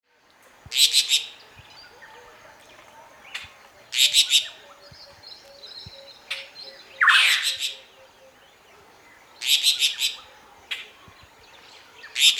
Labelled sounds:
Yellow-billed Shrike (Corvinella corvina)
- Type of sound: call
- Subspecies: affinis
- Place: Kachemkot River, West Pokot County, Kenya
- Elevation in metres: 1400
- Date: 2018-11-09 08:20